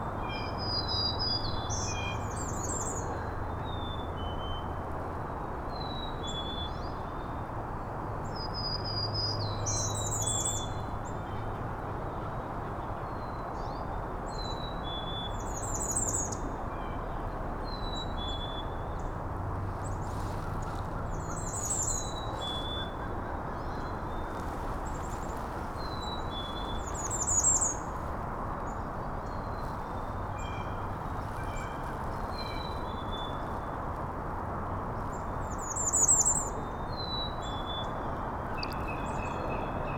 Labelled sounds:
Bay-breasted Warbler (Setophaga castanea)
- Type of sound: song
- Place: Halifax, Halifax Regional Municipality, Nova Scotia, Canada
- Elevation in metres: 70
- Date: 2015-05-24 08:00
- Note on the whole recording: Excerpt of longer recording. Need to stop wearing gore-tex while recording!